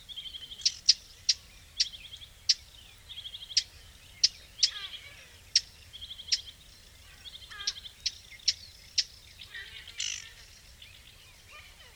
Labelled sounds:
Eurasian Blackcap (Sylvia atricapilla)
- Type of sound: alarm call